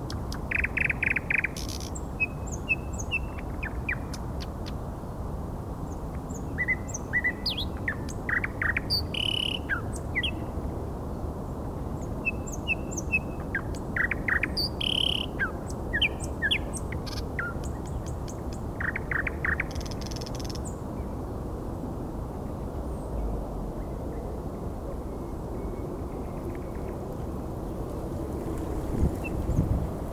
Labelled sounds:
Thrush Nightingale (Luscinia luscinia)
- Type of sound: song